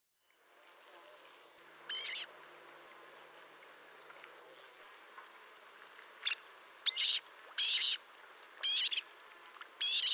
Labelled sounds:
Least Tern (Sternula antillarum)
- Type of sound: call
- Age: juvenile
- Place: Biolab Road, Canaveral National Seashore, Brevard County, Florida, United States
- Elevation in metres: 0
- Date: 2013-07-12 09:57
- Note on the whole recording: presumed both juvenile and adult calls from a flock of several dozen juveniles and adults, partly obscured by vegitation so I could not spot calling individuals